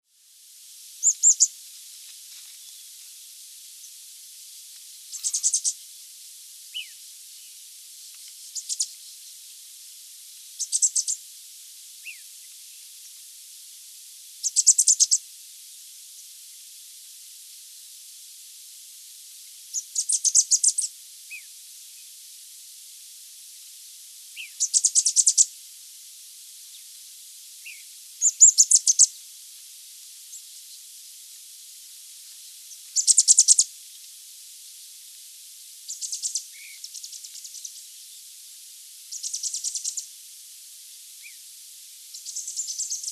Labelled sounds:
Tamarugo Conebill (Conirostrum tamarugense)
- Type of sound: song
- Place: Valle de Chaca, XV Region, Chile
- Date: 2002-11-02
- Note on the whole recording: 99% From Birds Sounds of Southern South America by Lopez-Lanus (2008)